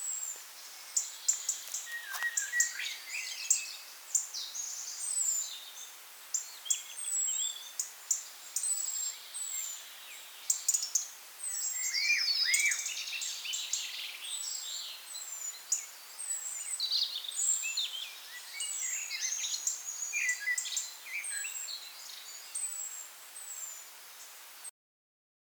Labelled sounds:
European Robin (Erithacus rubecula)
- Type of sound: call